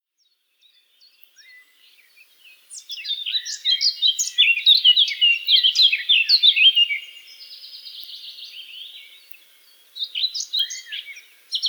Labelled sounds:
Eurasian Blackcap (Sylvia atricapilla)
- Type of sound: mimicry/imitation, song
- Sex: male
- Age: adult
- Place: Gemeentebosch, Vierhouten, Netherlands
- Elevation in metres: 40
- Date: 2020-05-14 06:35